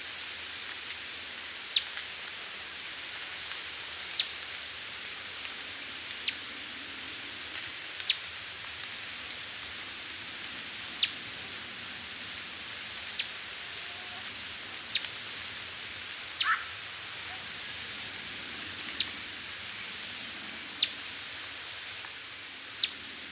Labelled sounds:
Grey-bellied Spinetail (Synallaxis cinerascens)
- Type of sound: call